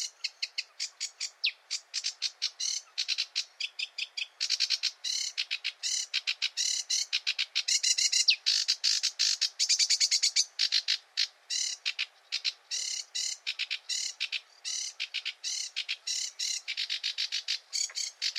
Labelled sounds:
Sedge Warbler (Acrocephalus schoenobaenus)
- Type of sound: song